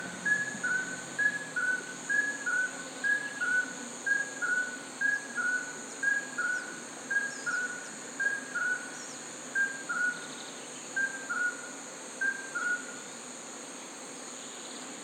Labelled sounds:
Chestnut-headed Crake (Rufirallus castaneiceps)
- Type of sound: song
- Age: adult
- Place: East of Los Indios, Federico Roman, Pando Department, Bolivia
- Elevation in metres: 160
- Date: 2021-08-25 16:56
- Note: calls in undergrowth close to stream in high humid forest